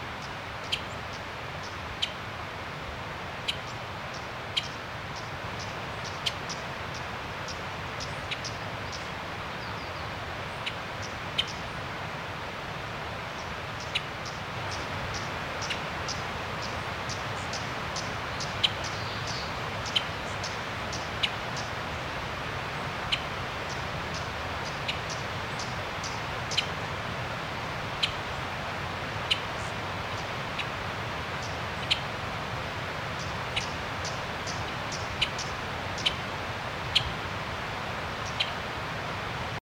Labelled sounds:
Tooth-billed Tanager (Piranga lutea)
- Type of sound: call